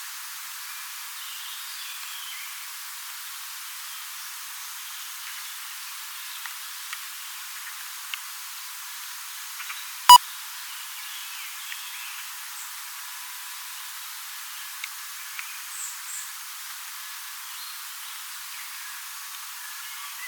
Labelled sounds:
Eurasian Golden Oriole (Oriolus oriolus)
- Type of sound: song